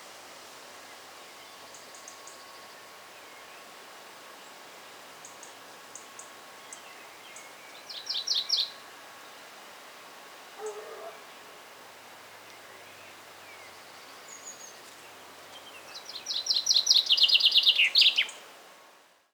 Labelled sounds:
Common Chaffinch (Fringilla coelebs)
- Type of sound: song